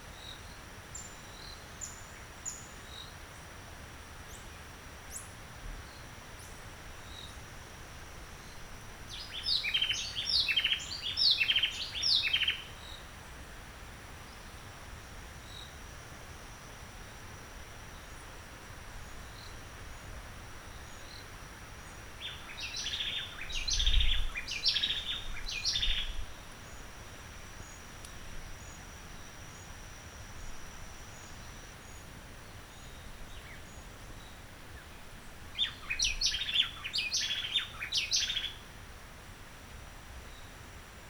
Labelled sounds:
Bay Wren (Cantorchilus nigricapillus)